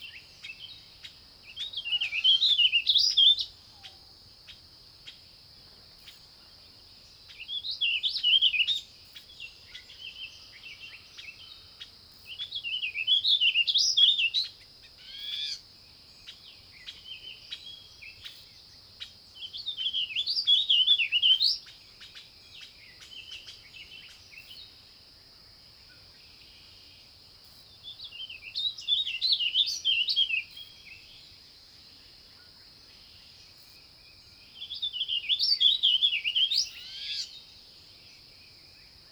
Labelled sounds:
Warbling Vireo (Vireo gilvus)
- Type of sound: alarm call, call, song
- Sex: male
- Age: adult
- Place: Honker Bay, Land Between the Lakes, Lyon Co., KY, United States
- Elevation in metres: 110
- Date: 2023-05-25 11:00
- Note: Male singing and calling from willow tree in edge of lake